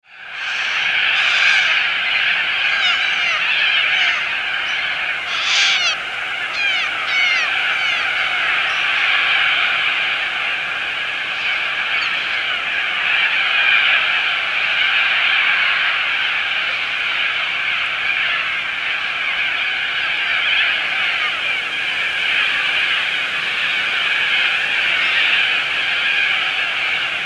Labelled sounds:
Little Corella (Cacatua sanguinea)
- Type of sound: call
- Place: Lake Hattah, Hattah-Kulkyne National Park, Victoria, Australia
- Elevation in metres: 50
- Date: 2016-01-17 16:00